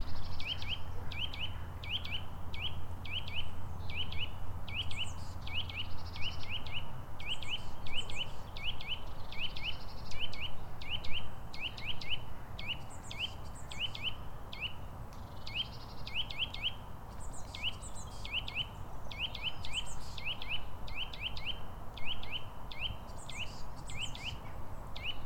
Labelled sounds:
Eurasian Nuthatch (Sitta europaea)
- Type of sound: call
- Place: Great Britain (near Falkirk), Falkirk, Scotland, United Kingdom
- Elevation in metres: 80
- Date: 2021-03-20 08:17